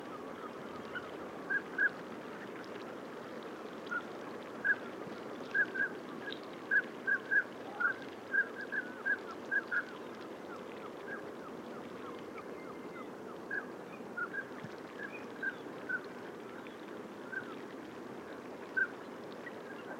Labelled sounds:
Northern Pintail (Anas acuta)
- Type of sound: call
- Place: Dublin, Dublin City, County Dublin, Ireland
- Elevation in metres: 0
- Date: 2021-12-27 07:30